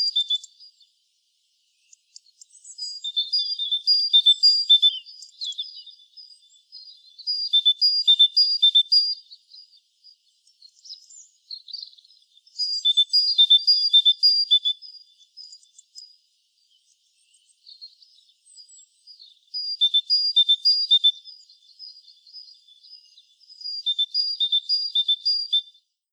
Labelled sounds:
Great Tit (Parus major)
- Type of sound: song